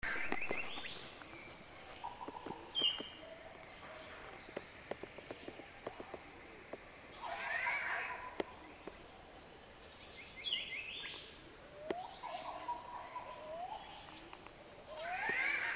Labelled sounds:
Spotted Catbird (Ailuroedus maculosus)
- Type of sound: alarm call, call
- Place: Chambers Wildlife Lodge, Lake Eacham, Queensland, Australia
- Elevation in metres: 800
- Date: 2013-10-08 06:30
- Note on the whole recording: Several birds calling to each other, with the squalling cat-like notes and the incisive "zik" notes